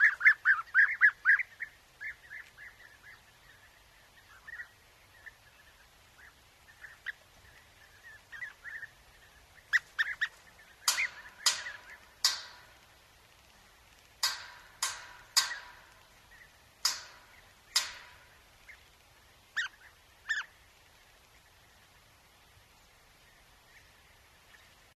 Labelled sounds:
European Bee-eater (Merops apiaster)